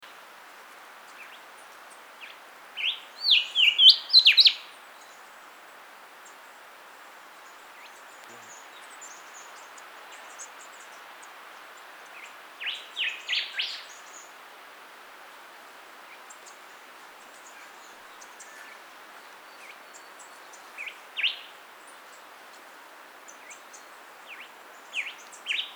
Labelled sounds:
Rufous Whistler (Pachycephala rufiventris)
- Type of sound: song
- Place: Mt Ida, Heathcote, Greater Bendigo City, Victoria, Australia
- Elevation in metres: 360
- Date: 2015-10-15 15:35